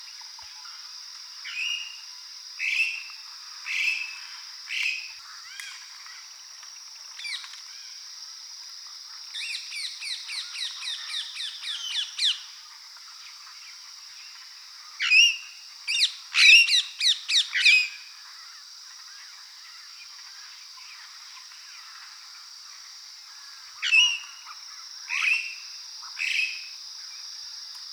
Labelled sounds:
Rose-ringed Parakeet (Psittacula krameri)
- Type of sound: call, flight call
- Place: Kaziranga NP, Golaghat (near Goshanibar), Upper Assam Division, Assam, India
- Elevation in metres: 100
- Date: 2024-02-11 16:00